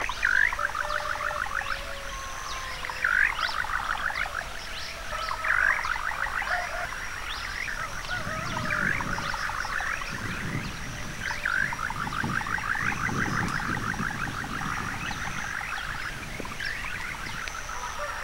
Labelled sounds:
Little Nightjar (Setopagis parvula)
- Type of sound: song
- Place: West of Jeremoabo, Bahia, Brazil
- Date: 2004-01-25 04:30
- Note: ID certainty 100%. (Archiv. tape 301 side A track 13 seq. A)